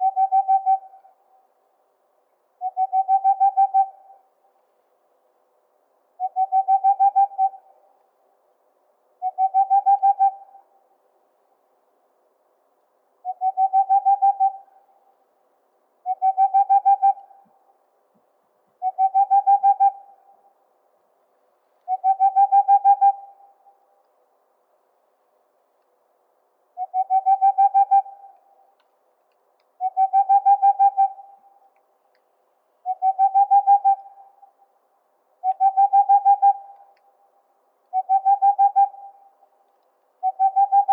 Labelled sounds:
Boreal Owl (Aegolius funereus)
- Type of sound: song